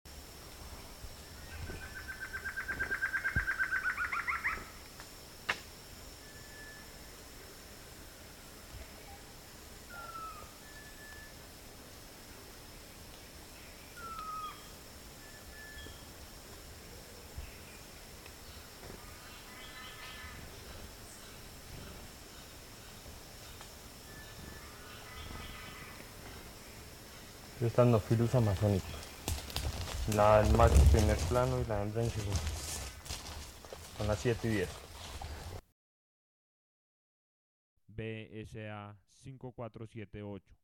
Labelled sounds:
Amazonian Antshrike (Thamnophilus amazonicus)
- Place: PNN Chiribiquete, cunaré- Amú, Colombia
- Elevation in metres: 350
- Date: 2001-01-02